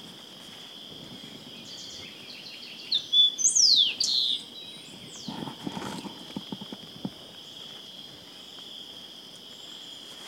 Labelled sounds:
Rufous-collared Sparrow (Zonotrichia capensis)
- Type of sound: song